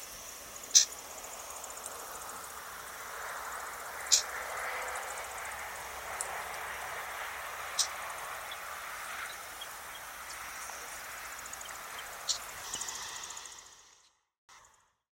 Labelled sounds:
Eurasian Reed Warbler (Acrocephalus scirpaceus)
- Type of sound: call
- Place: Paul de Lagos, Lagos, Faro, Portugal
- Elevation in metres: 30
- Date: 2022-08-24 11:49